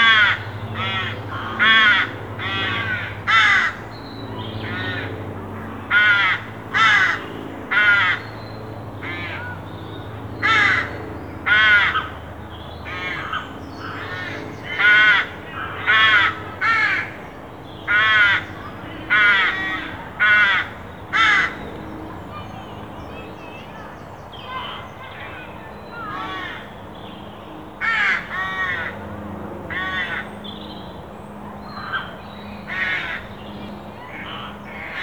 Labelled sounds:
Rook (Corvus frugilegus)